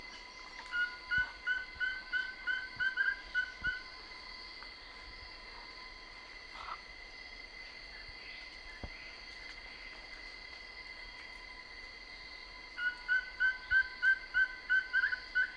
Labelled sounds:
Wing-barred Piprites (Piprites chloris)
- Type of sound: song
- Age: adult
- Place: Canaã dos Carajás, State of Pará, Brazil
- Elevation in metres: 650
- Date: 2019-09-21 07:45